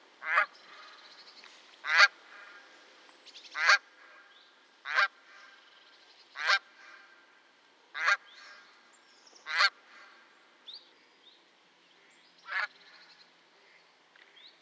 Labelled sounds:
Canada Goose (Branta canadensis)
- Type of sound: alarm call
- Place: Les Bréviaires, Yvelines, Île-de-France, France
- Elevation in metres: 170
- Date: 2019-08-03 06:30